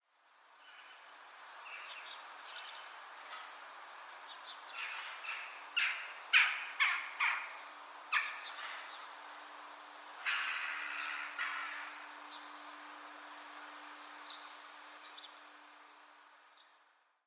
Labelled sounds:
Western Jackdaw (Coloeus monedula)
- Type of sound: flight call
- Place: Brederolaan, Eindhoven, Noord-Brabant, Netherlands
- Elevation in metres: 20
- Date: 2023-01-18 09:09